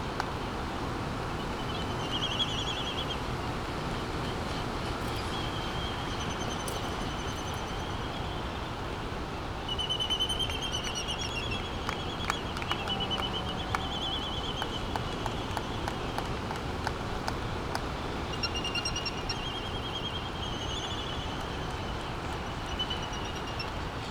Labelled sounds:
Laysan Albatross (Phoebastria immutabilis)
- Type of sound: display